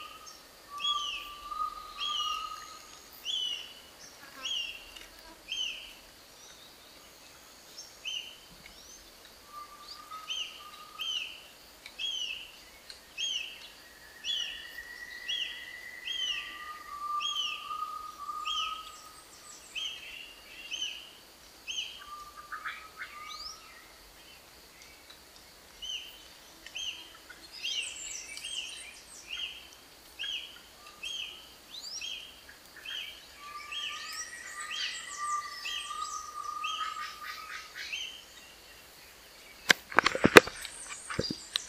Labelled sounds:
Black-and-white Hawk-Eagle (Spizaetus melanoleucus)
- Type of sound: call